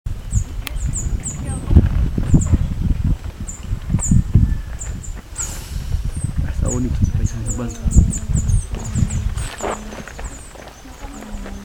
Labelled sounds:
Scrub Tanager (Stilpnia vitriolina)
- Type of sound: song
- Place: Tibacuy, Cuchilla del Quinini, Cundinamarca, Colombia
- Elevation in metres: 1500
- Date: 2011-08-15 08:00